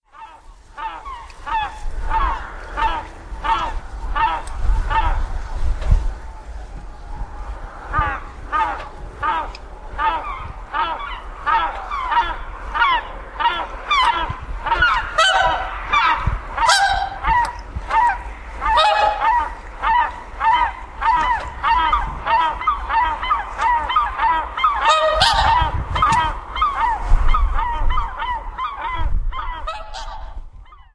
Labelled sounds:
Whooper Swan (Cygnus cygnus)
- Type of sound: call
- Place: Shibetsu, Hokkaido Prefecture, Japan
- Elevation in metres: 0
- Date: 2013-03-20 15:00